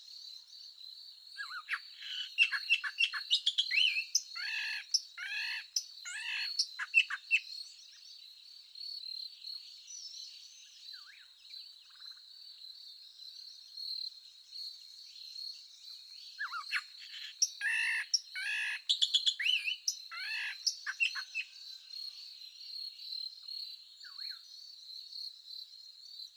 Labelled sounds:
Blue Mockingbird (Melanotis caerulescens)